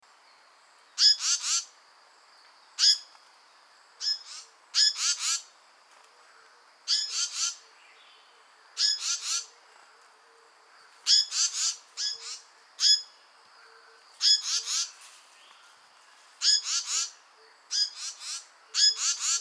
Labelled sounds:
Blue-mantled Crested Flycatcher (Trochocercus cyanomelas)
- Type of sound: song
- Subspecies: bivittatus
- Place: Amani Forest Reserve, Road to Amani from Muheza, Tanga Region, Tanzania
- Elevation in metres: 420
- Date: 2017-10-18 08:23